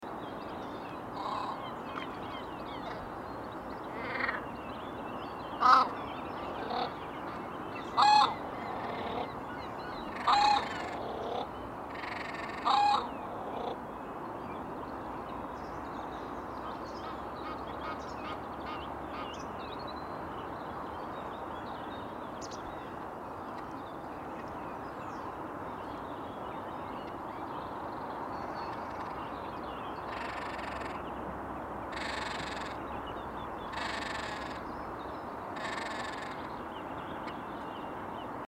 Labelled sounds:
Great Crested Grebe (Podiceps cristatus)
- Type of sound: call
- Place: Runnymede District, Surrey, England, United Kingdom
- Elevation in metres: 10
- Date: 2014-04-17 05:30